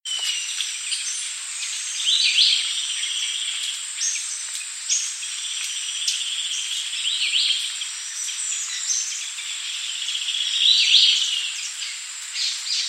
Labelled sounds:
Buff-cheeked Greenlet (Pachysylvia muscicapina)
- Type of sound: song
- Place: Roura, sentier du Molokoï, French Guiana
- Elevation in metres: 110
- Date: 2017-07-27 16:30